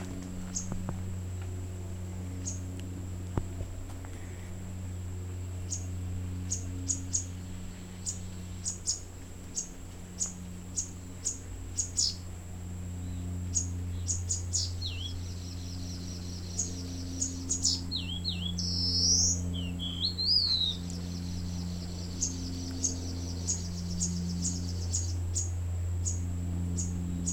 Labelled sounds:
Vitelline Warbler (Setophaga vitellina)
- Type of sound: song
- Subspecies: vitellina
- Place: Cayman Islands, Grand Cayman, Queen Elizabeth II Botanical Gardens, United Kingdom
- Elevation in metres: 10
- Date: 2014-04-14 16:30